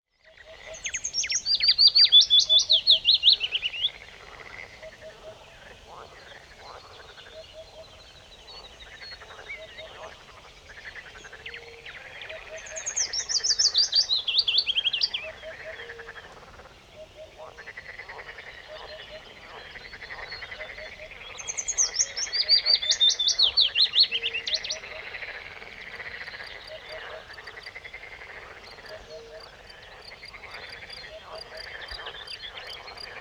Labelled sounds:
Willow Warbler (Phylloscopus trochilus)
- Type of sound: song
- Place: Svalovychi, Lyubeshivs'kyi district, Volyn Oblast, Ukraine
- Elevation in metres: 140
- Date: 2023-05-15 10:00